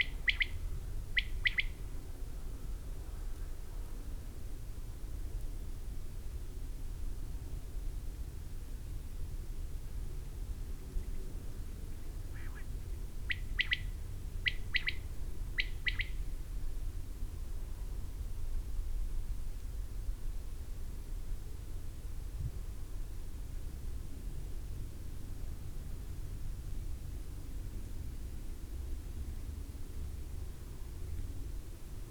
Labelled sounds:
Common Quail (Coturnix coturnix)
- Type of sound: song